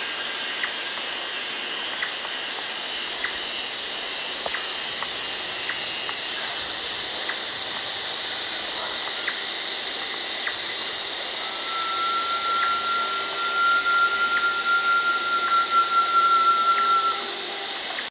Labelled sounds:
Brazilian Tinamou (Crypturellus strigulosus)
- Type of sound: song